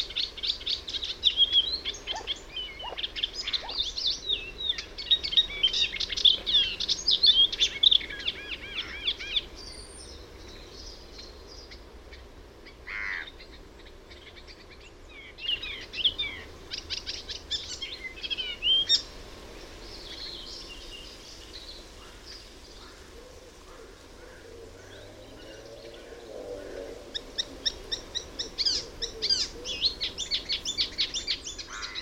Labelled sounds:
Icterine Warbler (Hippolais icterina)
- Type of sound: song